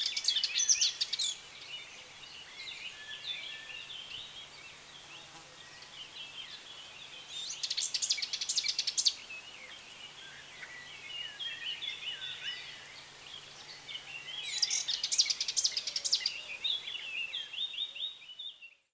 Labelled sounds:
Subalpine Warbler (Sylvia cantillans)
- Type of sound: song